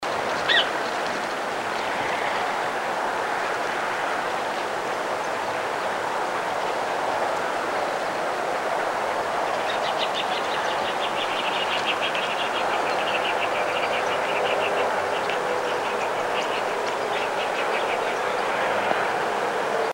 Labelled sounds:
Ecuadorian Rail (Rallus aequatorialis)
- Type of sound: call, song
- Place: Imbabura: Lago San Pablo, Ecuador
- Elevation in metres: 2700
- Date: 2014-12-26 09:30